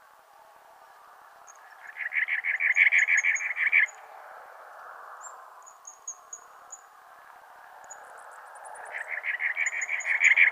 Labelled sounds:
Cactus Wren (Campylorhynchus brunneicapillus)
- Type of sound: song